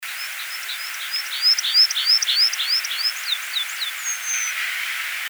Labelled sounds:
Rosy Pipit (Anthus roseatus)
- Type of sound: flight call, song
- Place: southeast of Balangshan Pass, c3800m, Sichuan, China
- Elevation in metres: 3800
- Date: 2014-06-05 11:26